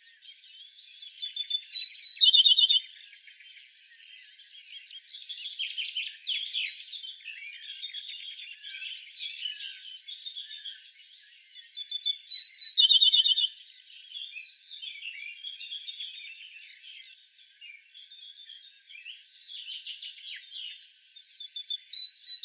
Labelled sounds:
Ortolan Bunting (Emberiza hortulana)
- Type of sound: song